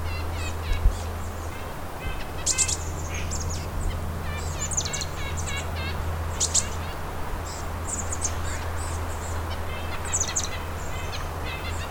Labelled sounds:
Red-breasted Nuthatch (Sitta canadensis)
- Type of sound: call